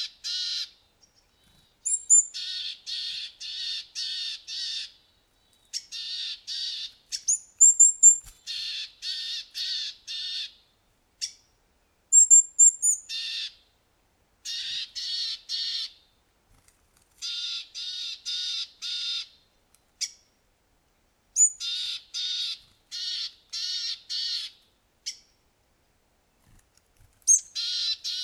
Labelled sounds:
Willow Tit (Poecile montanus)
- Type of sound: call